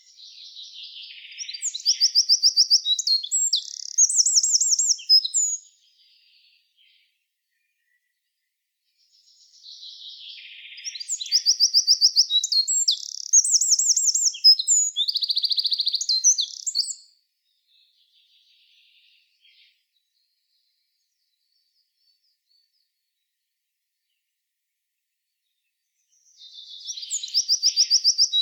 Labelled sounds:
Eurasian Wren (Troglodytes troglodytes)
- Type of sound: song